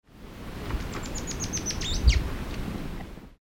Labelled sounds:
Blue-mantled Thornbill (Chalcostigma stanleyi)
- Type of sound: flight call
- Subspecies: stanleyi
- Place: Azuay: Laguna Illincocha, Cajas plateau, Ecuador
- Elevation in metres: 3890
- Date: 1991-12-14 6:45